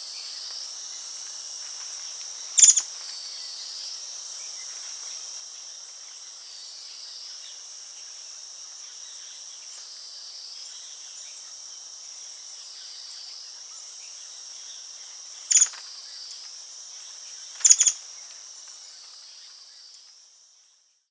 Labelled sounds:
Rufous Sibia (Heterophasia capistrata)
- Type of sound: call